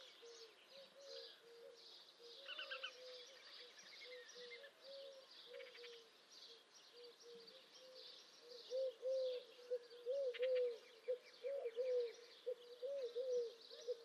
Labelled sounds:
Eurasian Collared Dove (Streptopelia decaocto)